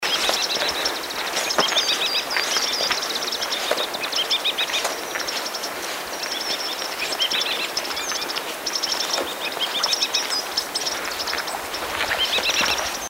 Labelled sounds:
Himalayan White-browed Rosefinch (Carpodacus thura)
- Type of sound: song
- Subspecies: thura
- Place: Chele La, Haa, Bhutan
- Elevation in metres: 3800
- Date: 2012-11-04 09:00
- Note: Several birds in low scrub next to the road